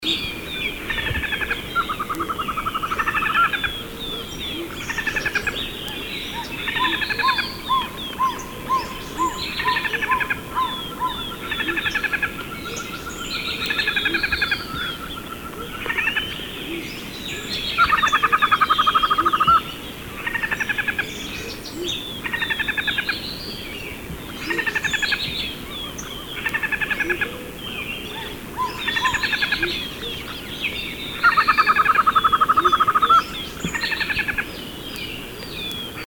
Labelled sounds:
Collared Antshrike (Thamnophilus bernardi)
- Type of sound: song
- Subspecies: bernardi
- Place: Loja: Tambo Negro 10 km E Macará, Ecuador
- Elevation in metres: 650
- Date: 1991-02-04